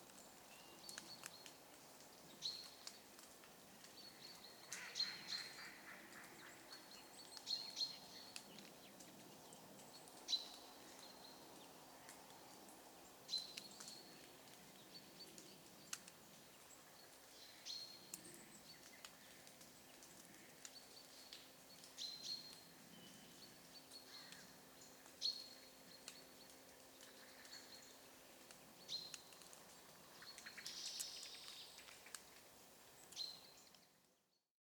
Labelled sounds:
Common Chaffinch (Fringilla coelebs)
- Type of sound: call